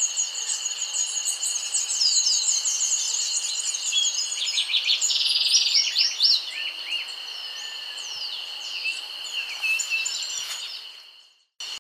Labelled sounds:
House Wren (Troglodytes aedon)
- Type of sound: song